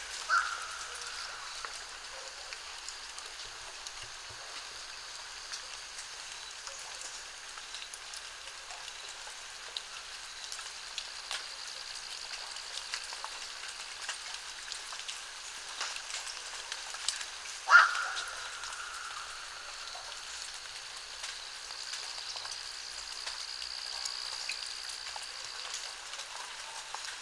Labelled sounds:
Black-crowned Night Heron (Nycticorax nycticorax)
- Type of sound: flight call
- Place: Jalpan de Serra, Jalpan de Serra, Querétaro, Mexico
- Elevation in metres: 750
- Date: 2020-01-19 17:30